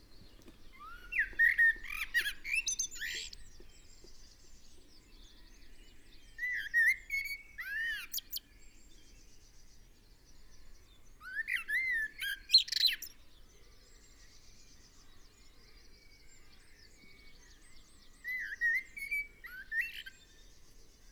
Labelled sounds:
Common Blackbird (Turdus merula)
- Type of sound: song
- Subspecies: merula
- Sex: male
- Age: adult
- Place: Ryedale District (near Helperthorpe), North Yorkshire, England, United Kingdom
- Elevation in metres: 80
- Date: 2022-04-11 06:40